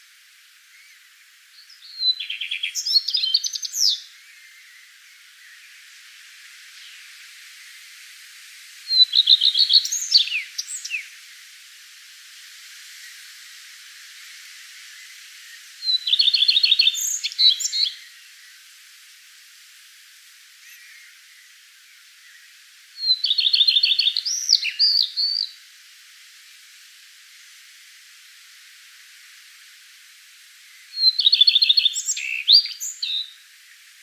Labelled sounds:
Common Redstart (Phoenicurus phoenicurus)
- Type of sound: song